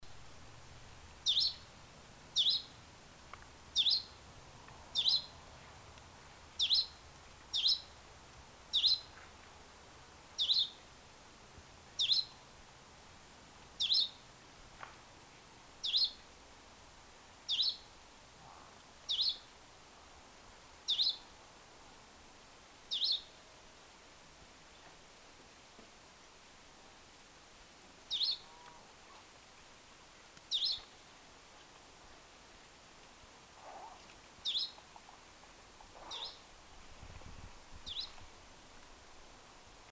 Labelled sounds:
Painted Whitestart (Myioborus pictus)
- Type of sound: call
- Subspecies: pictus
- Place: Madera Canyon, Santa Cruz Co., Arizona, United States
- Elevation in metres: 1500
- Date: 2018-01-08 08:54
- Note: Same bird as XC408839